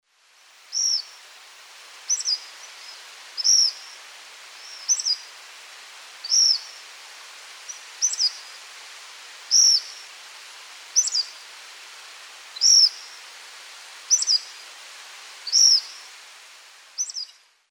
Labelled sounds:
Black Phoebe (Sayornis nigricans)
- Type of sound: song
- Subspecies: angustirostris
- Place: Napo: Sierra Azul, Ecuador
- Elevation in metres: 2250